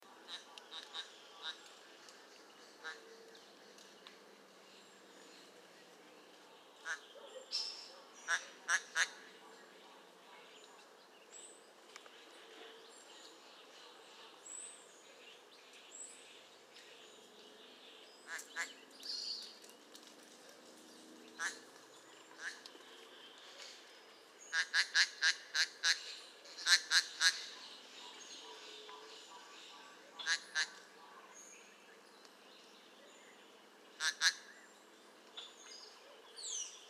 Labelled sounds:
Masked Tityra (Tityra semifasciata)
- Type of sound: call
- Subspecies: griseiceps
- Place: Tecuitata (pueblo), Nayarit, Mexico
- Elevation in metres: 500
- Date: 2019-04-27 10:21